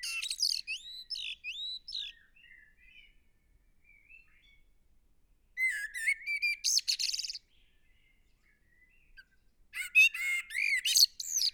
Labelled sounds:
Common Blackbird (Turdus merula)
- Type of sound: song